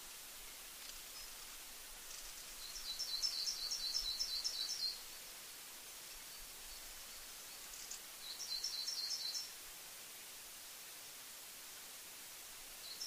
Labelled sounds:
Mistle Thrush (Turdus viscivorus)